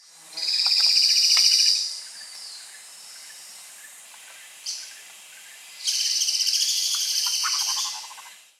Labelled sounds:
Buff-rumped Woodpecker (Meiglyptes tristis)
- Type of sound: song
- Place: Trail to Krung Ching Waterfall, Khao Luang National Park, Thailand
- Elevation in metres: 300
- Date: 2016-04-20 08:00